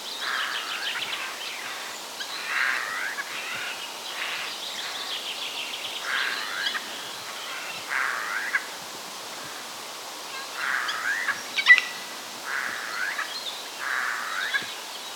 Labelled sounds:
Eurasian Jay (Garrulus glandarius)